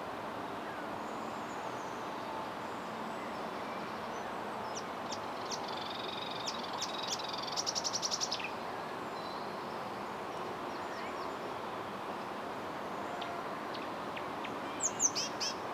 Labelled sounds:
Marsh Warbler (Acrocephalus palustris)
- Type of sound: song